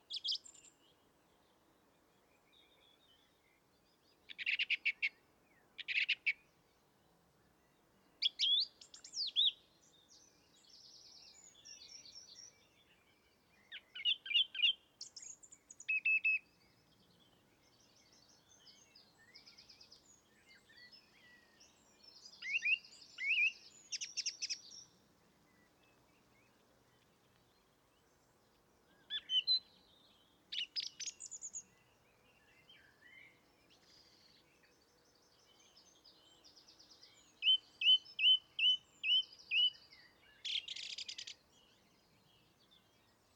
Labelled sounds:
Song Thrush (Turdus philomelos)
- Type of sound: song